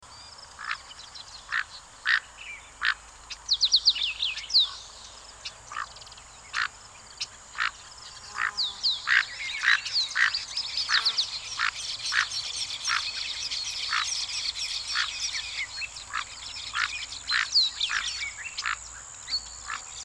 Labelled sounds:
Knob-billed Duck (Sarkidiornis melanotos)
- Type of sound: call
- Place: Kamfinsa Area, Copperbelt Province, Zambia
- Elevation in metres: 1200
- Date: 2023-03-19